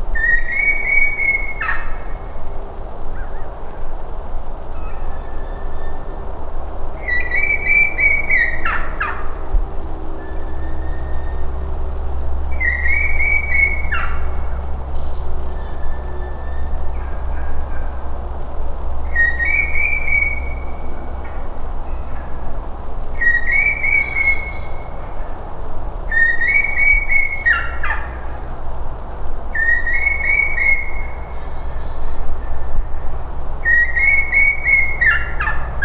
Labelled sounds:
Wild Turkey (Meleagris gallopavo)
- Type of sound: call